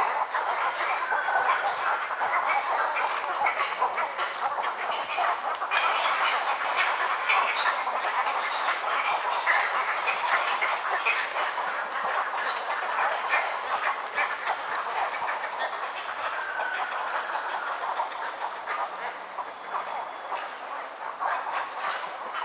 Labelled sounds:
Western Cattle Egret (Bubulcus ibis)